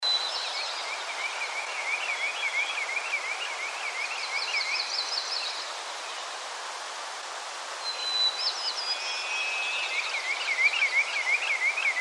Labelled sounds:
Greater Yellowlegs (Tringa melanoleuca)
- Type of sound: song
- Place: McKinley Bar Hiking Trail, Alaska, United States
- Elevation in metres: 600
- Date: 2011-06-09 06:31
- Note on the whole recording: Open, white spruce woodland about 2 km from the McKinley River